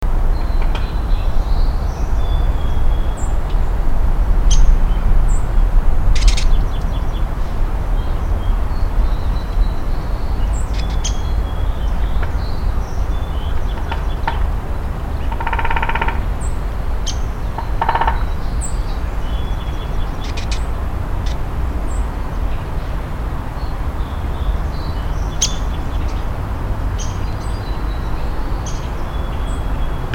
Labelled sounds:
Downy Woodpecker (Dryobates pubescens)
- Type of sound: call, drumming
- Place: 2310 North Wygant Street, North Portland, Multnomah County, Oregon, United States
- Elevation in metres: 60
- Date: 2020-04-15 08:42